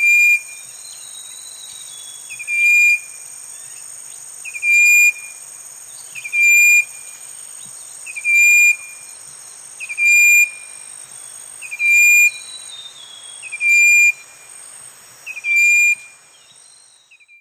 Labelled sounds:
Striped Wren-Babbler (Kenopia striata)
- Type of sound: song